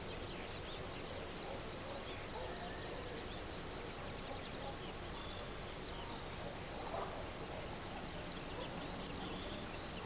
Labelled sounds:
Common Chiffchaff (Phylloscopus collybita)